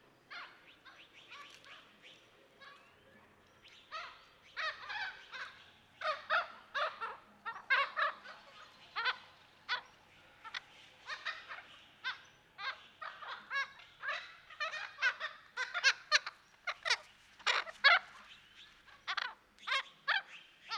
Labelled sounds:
Maroon-fronted Parrot (Rhynchopsitta terrisi)
- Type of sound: call